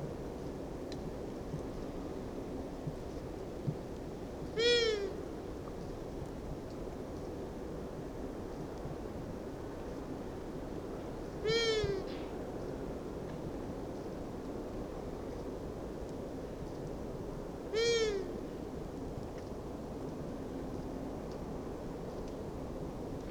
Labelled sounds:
Long-eared Owl (Asio otus)
- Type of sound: song